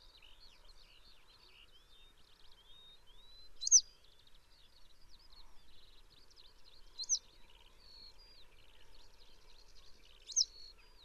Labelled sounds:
Western Yellow Wagtail (Motacilla flava)